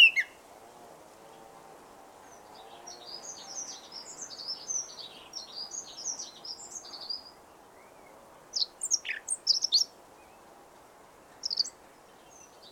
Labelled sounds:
Eurasian Blackcap (Sylvia atricapilla)
- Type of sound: song